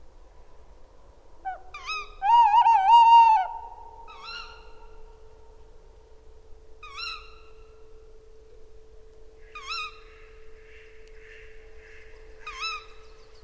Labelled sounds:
Tawny Owl (Strix aluco)